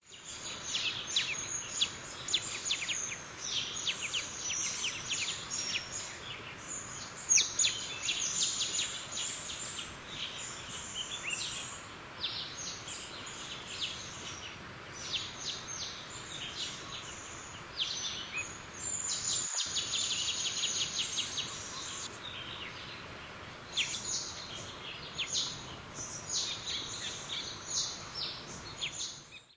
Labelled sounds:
Mountain Bulbul (Ixos mcclellandii)
- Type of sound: call
- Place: Doi Ang Khang, North Western Thailand, Thailand
- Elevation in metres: 1400
- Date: 2011-12-16 06:00